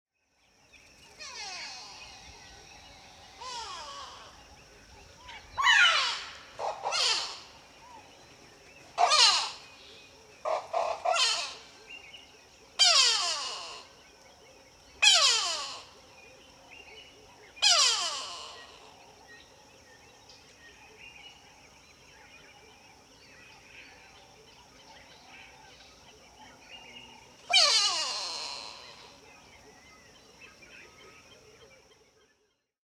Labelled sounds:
Grey Go-away-bird (Crinifer concolor)
- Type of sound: call
- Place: Kafue National Park, Zambia
- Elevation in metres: 1100
- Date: 2023-08-25 07:30